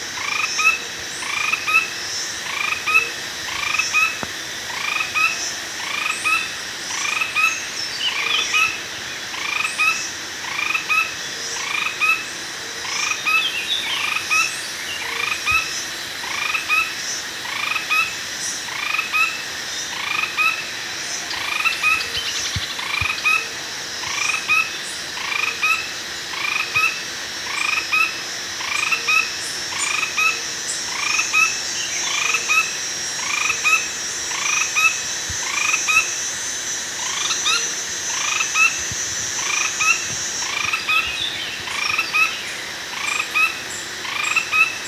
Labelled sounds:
Chestnut-throated Spinetail (Synallaxis cherriei)
- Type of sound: song
- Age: adult
- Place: Quebrada Mishquiyacu, Moyobamba, San Martin, Peru
- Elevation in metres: 1100
- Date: 2013-08-08 08:00